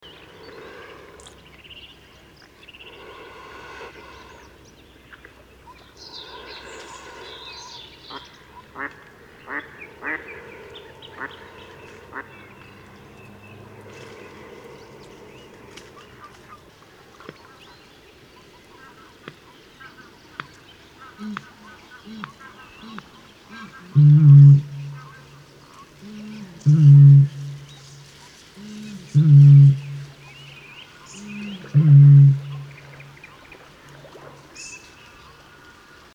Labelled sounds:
Eurasian Bittern (Botaurus stellaris)
- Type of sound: song
- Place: Ryholm, Västergötland, Sweden
- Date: 2009-04-27
- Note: note breath and billflab when he fill upp his bellow